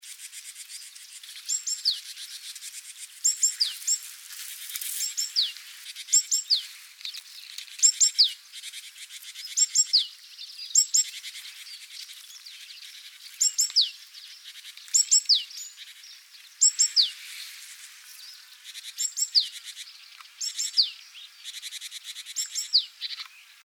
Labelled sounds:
Great Tit (Parus major)
- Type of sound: song
- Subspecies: aphrodite
- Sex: male
- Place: Pissouri, Limassol, Cyprus
- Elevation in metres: 30
- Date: 2022-04-20 08:00